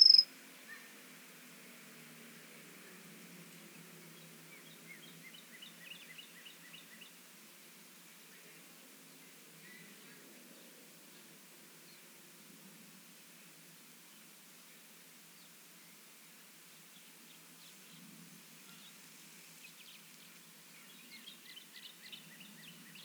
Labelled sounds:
Chipping Sparrow (Spizella passerina)
- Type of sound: song